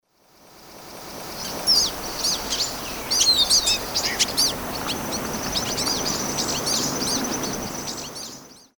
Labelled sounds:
Saffron Siskin (Spinus siemiradzkii)
- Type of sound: call, song
- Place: Loja: 4 km S of El Empalme, Ecuador
- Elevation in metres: 630
- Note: Moore et al. 2013: Bird Sounds of Ecuador DVD Group. Last second looped during fade-out